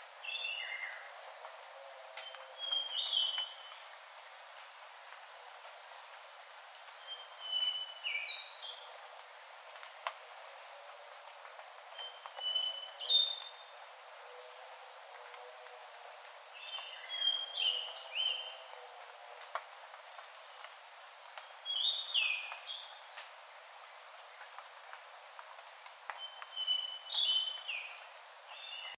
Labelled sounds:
Rufous-brown Solitaire (Cichlopsis leucogenys)
- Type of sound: song